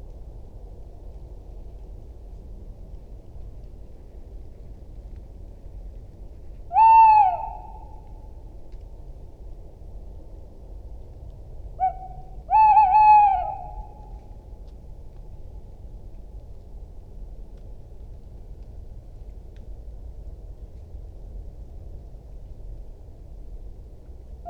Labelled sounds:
Tawny Owl (Strix aluco)
- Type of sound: song